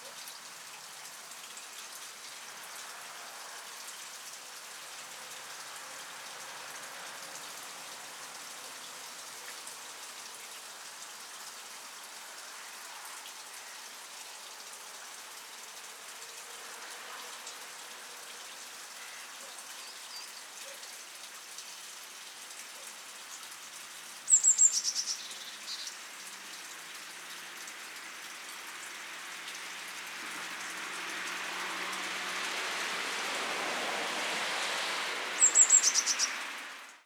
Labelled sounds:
Eurasian Blue Tit (Cyanistes caeruleus)
- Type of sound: call